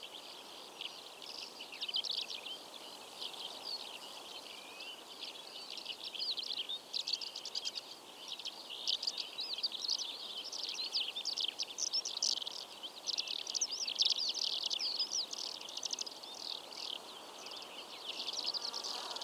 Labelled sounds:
Mediterranean Short-toed Lark (Alaudala rufescens)